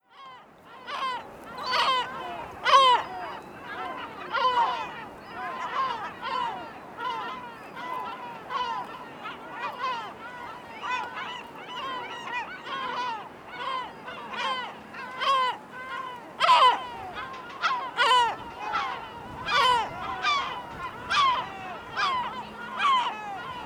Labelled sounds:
Yellow-legged Gull (Larus michahellis)
- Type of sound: call, flight call
- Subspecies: michahellis
- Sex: female, male
- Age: juvenile
- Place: Marseille, Bouches-du-Rhône, Provence-Alpes-Côte d'Azur, France
- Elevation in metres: 40
- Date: 2015-07-13 21:00
- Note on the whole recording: Birds calling and surfing on a strong wind at dusk. High-pass filter (300Hz, 6dB)